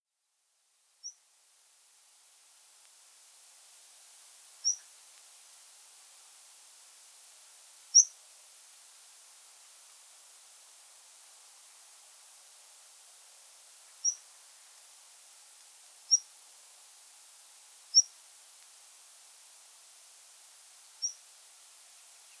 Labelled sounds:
Black Redstart (Phoenicurus ochruros)
- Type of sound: flight call, nocturnal flight call
- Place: Ida Gerhard, Netherlands
- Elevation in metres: 10
- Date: 2022-04-17 02:42